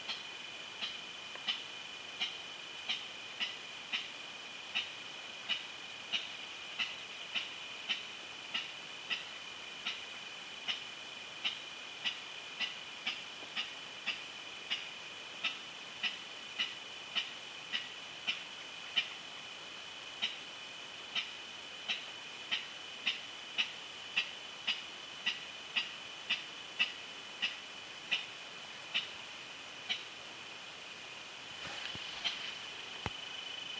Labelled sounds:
Ridgway's Rail (Rallus obsoletus)
- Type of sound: song